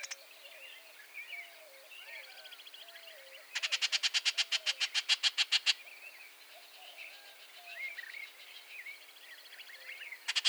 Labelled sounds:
Bullock's Oriole (Icterus bullockii)